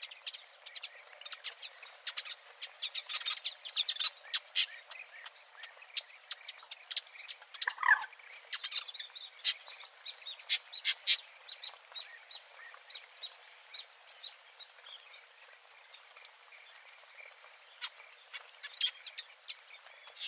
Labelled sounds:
Black-headed Weaver (Ploceus melanocephalus)